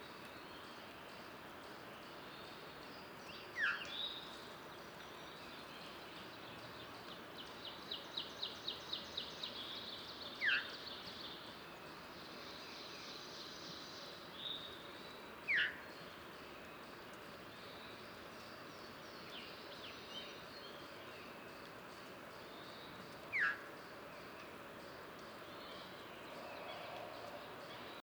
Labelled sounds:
Veery (Catharus fuscescens)
- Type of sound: call